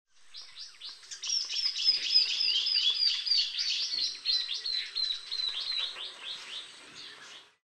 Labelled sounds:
Red-faced Cisticola (Cisticola erythrops)
- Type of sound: song
- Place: Janjanbureh, Janjanbureh, Central River, Gambia
- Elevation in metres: 10
- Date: 2018-06-24 08:00